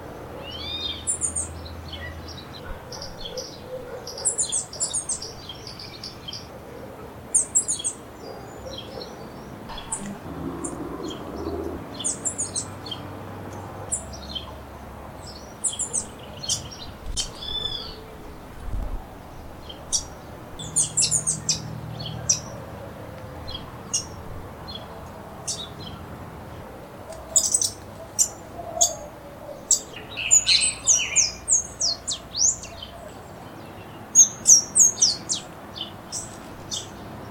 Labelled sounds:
Orange-headed Tanager (Thlypopsis sordida)
- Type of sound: song